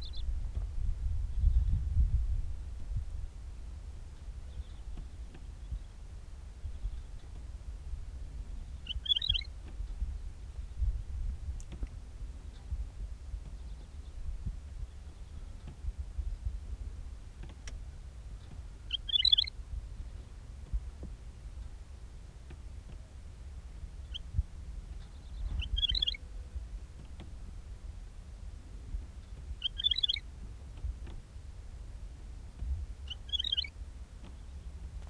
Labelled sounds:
Large-billed Lark (Galerida magnirostris)
- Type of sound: call